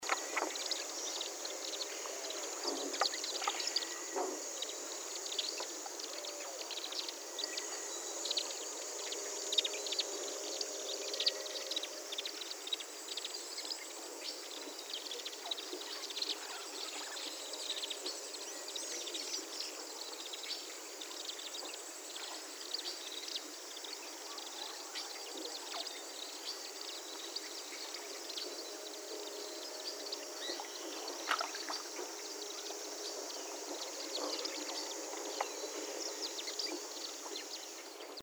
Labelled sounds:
White-banded Swallow (Atticora fasciata)
- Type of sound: call
- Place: Sacha Lodge, Sucumbios, Ecuador
- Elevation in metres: 250
- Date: 2009-02-27 06:25
- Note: Natural calls from a group of birds flying over cocha